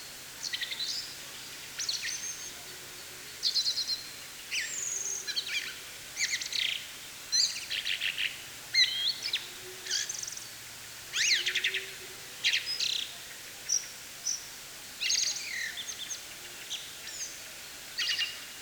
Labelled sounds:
Song Thrush (Turdus philomelos)
- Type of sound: song